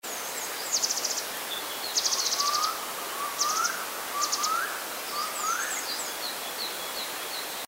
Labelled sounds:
Grey-headed Canary-flycatcher (Culicicapa ceylonensis)
- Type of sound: call
- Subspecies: calochrysea
- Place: Jungle Lore Birding Lodge, Pangot, Uttarakhand, India
- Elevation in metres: 2200
- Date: 2011-03-03